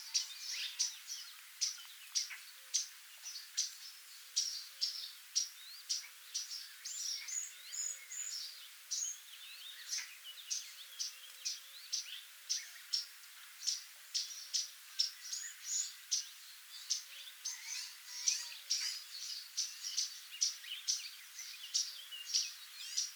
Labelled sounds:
Cetti's Warbler (Cettia cetti)